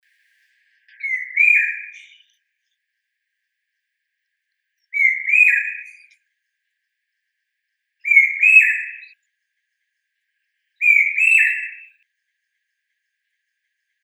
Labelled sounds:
Large Hawk-Cuckoo (Hierococcyx sparverioides)
- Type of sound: song
- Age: adult
- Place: Shenzhen, Guangdong, China
- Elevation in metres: 130
- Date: 2020-03-14 10:00